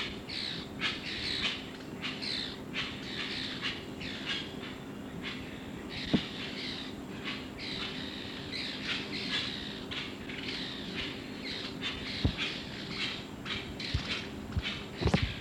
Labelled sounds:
Grey-winged Trumpeter (Psophia crepitans)